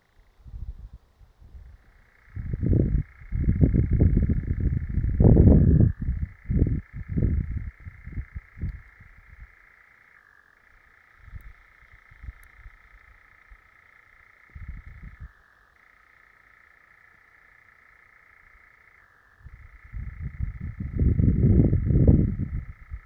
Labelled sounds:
European Nightjar (Caprimulgus europaeus)
- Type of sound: song